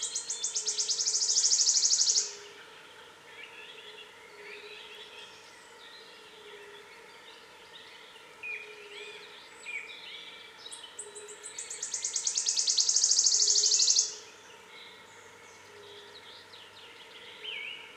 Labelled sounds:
Wood Warbler (Phylloscopus sibilatrix)
- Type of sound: song